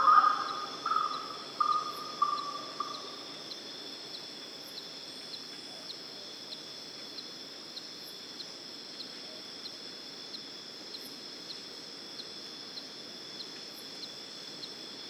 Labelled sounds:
Orange-footed Scrubfowl (Megapodius reinwardt)
- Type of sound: song